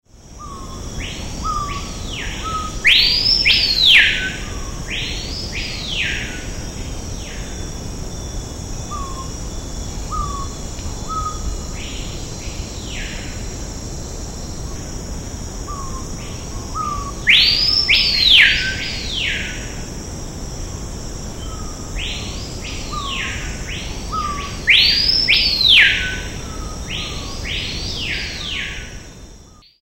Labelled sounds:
Screaming Piha (Lipaugus vociferans)
- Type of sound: song
- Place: Altazes, Amazonas State, Brazil
- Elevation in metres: 18